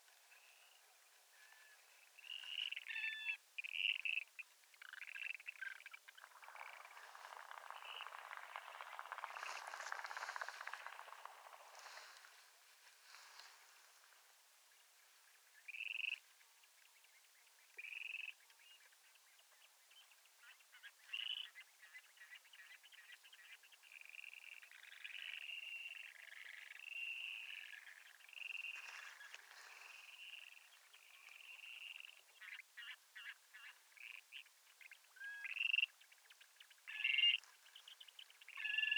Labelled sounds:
Clark's Grebe (Aechmophorus clarkii)
- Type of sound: call